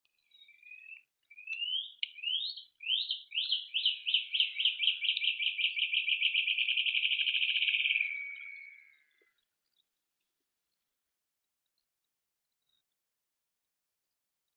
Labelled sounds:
Cinereous Antshrike (Thamnomanes caesius)
- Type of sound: song
- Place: Mata da Ozara, São Sebastião do Tocantins, Tocantins, Brazil
- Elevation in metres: 110
- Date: 2014-06-26 08:30